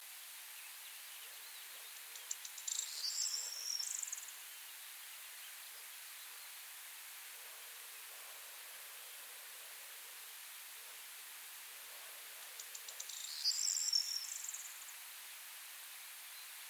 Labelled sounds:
Corn Bunting (Emberiza calandra)
- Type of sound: song
- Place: Muniesa, Teruel, Aragon, Spain
- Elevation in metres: 836
- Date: 2009-05-28